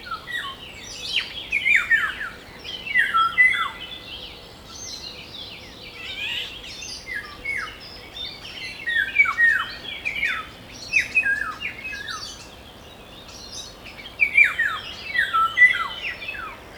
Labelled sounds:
Eurasian Golden Oriole (Oriolus oriolus)